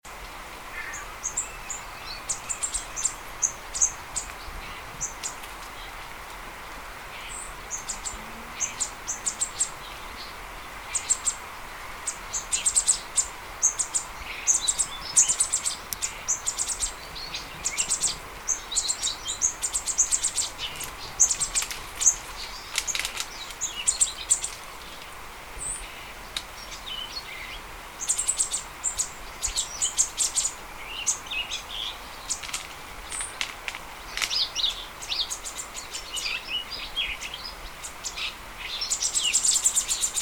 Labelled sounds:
American Yellow Warbler (Setophaga aestiva)
- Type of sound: call
- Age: nestling
- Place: Swan Lake, Victoria, Vancouver Island, BC, Canada
- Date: 2012-08-12 09:57
- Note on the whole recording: juveniles Recorded on a Marantz PMD661 recorder using a Sennheiser ME66 microphone